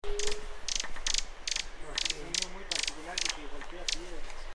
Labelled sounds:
Mexican Violetear (Colibri thalassinus)
- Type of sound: call
- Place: Eco Finca Luna del Puente, Santa Cruz de Yojoa, Departamento de Cortés, Honduras
- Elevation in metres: 650
- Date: 2019-07-04 12:03